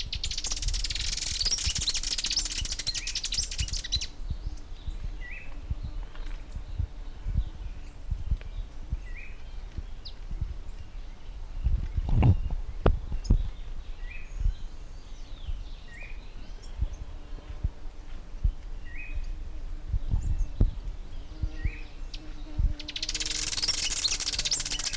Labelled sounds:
Superciliaried Hemispingus (Thlypopsis superciliaris)